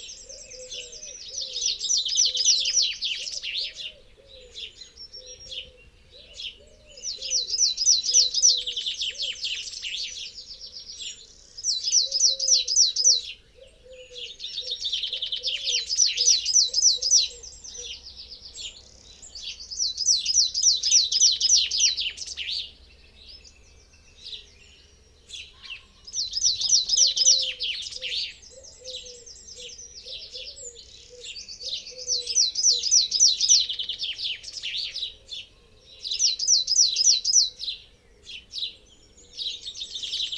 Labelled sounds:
Coal Tit (Periparus ater)
- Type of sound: song